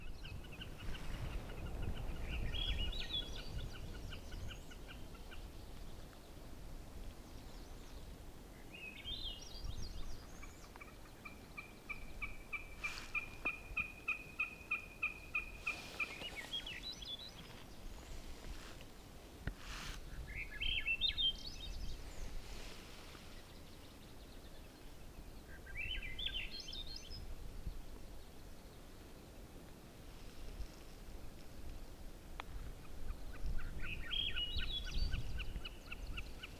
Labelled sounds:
Swainson's Thrush (Catharus ustulatus)
- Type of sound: song
- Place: McGee Meadow GNP, Flathead County, Montana, United States
- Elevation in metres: 1200
- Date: 2016-06-16 13:54